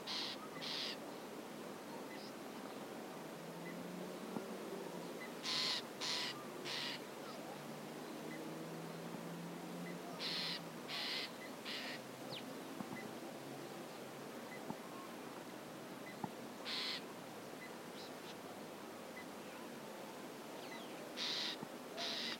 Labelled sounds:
Black-backed Puffback (Dryoscopus cubla)
- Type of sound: alarm call
- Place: Klerksdorp, Southern DC, North West, South Africa
- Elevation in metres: 1400
- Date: 2018-09-14 16:30
- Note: Presumed alarm call. First record of bird in this area